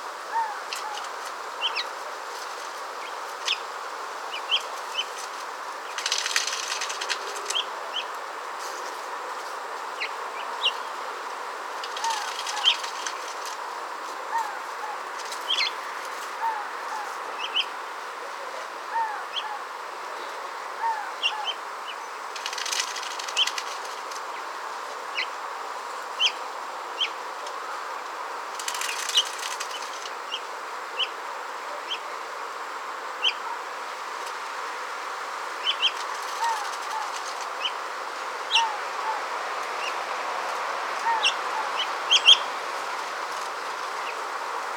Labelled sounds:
Inca Dove (Columbina inca)
- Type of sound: call